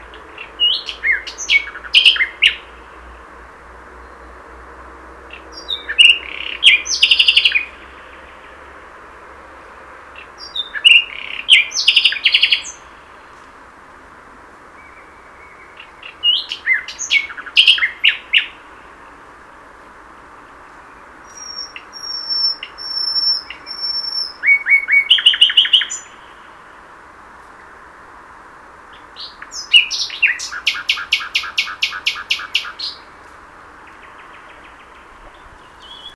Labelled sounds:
Common Nightingale (Luscinia megarhynchos)
- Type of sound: song